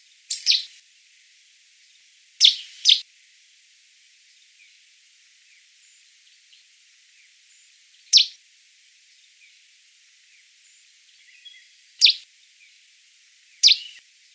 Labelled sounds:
Cetti's Warbler (Cettia cetti)
- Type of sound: call
- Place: Labenne, Landes forest, Aquitaine, France
- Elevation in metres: 0
- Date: 2013-07-09 07:30